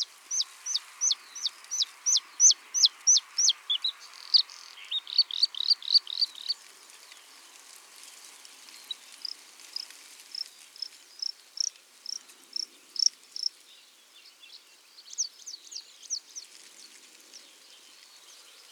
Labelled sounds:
Bluethroat (Luscinia svecica)
- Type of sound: song